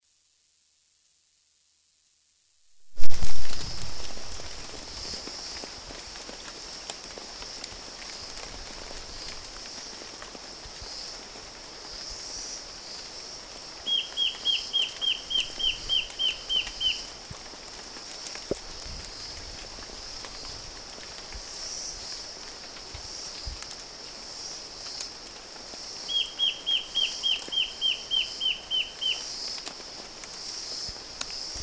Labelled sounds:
Zeledon's Antbird (Percnostola zeledoni)
- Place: NP Tatama, Pueblo Rico. Risaralda department., Colombia
- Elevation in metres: 1510
- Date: 2010-04-12 10:25